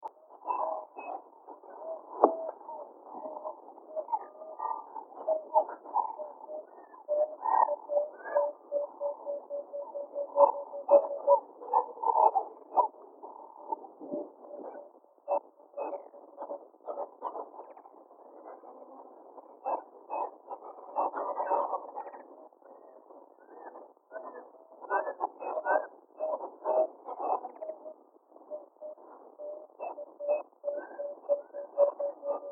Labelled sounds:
Emerald-spotted Wood Dove (Turtur chalcospilos)
- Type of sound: song
- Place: Kruger NP, South Africa
- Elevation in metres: 280
- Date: 2019-01-02 06:20